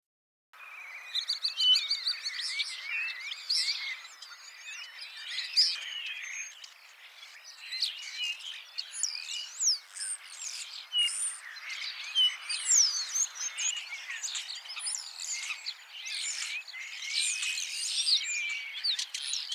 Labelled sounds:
Common Starling (Sturnus vulgaris)
- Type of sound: call, song
- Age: adult
- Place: Thaining (near Landsberg am Lech), Oberbayern, Bayern, Germany
- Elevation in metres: 700
- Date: 2020-02-17 15:58
- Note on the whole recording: about 60 Starlings, gathering on a big crane, taking off and landing - and singing together with some imitations (just at the beginning Schwarzmilan, Milvus migrans). Some aggressive calls when quarreling for landing places